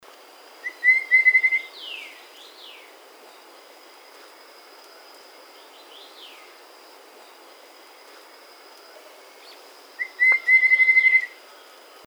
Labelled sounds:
Rufous-capped Babbler (Cyanoderma ruficeps)
- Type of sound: song
- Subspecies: praecognitum
- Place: Kwanghua (nr Fireflies), Zhuqi Township, Chiayi County, Taiwan
- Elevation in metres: 1200
- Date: 2014-05-03 12:05